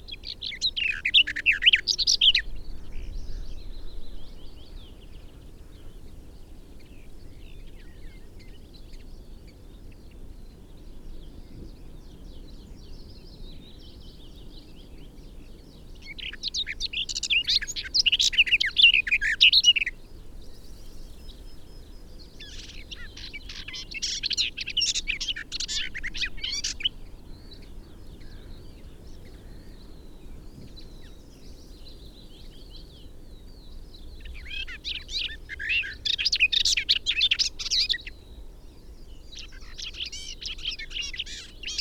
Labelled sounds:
Garden Warbler (Sylvia borin)
- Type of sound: song